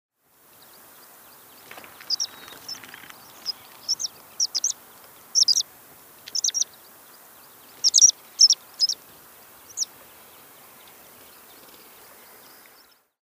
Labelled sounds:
Horned Lark (Eremophila alpestris)
- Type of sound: flight call
- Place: Beartooth Pass area, Carbon County, Montana, United States
- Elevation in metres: 3100
- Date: 2015-05-31 08:29
- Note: pair, low in flight, aggressive fight alpine tundra